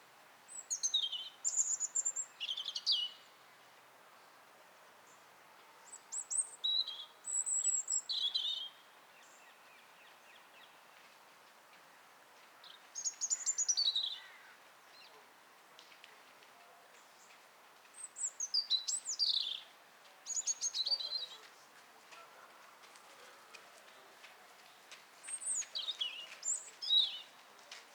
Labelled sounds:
European Robin (Erithacus rubecula)
- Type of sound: song
- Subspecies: rubecula
- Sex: male
- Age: adult
- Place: Garden of the botanical school (near Paris), Arrondissement de Paris, Île-de-France, France
- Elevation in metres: 40
- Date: 2019-12-05 12:30
- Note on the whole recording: Autumn song: bird singing from the top of a holly tree, in a public park. Heavy interference from local crows after 34' Background noises: joggers Distance: >5m Equipment: Tascam DR-100mkIII + Sennheiser ME66/K6 + Rycote Super Softie Edits: -6dB high-pass filter at 2400Hz